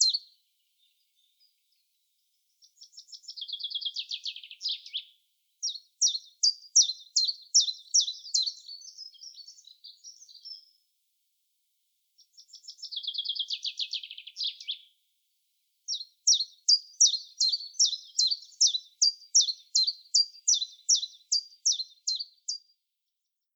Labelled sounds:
Common Chiffchaff (Phylloscopus collybita)
- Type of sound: song